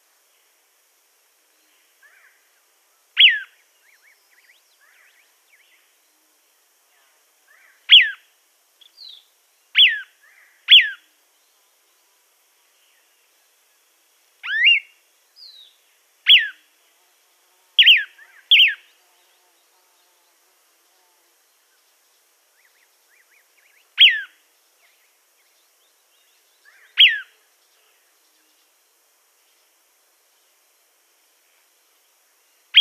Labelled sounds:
Yungas Manakin (Chiroxiphia boliviana)
- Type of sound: call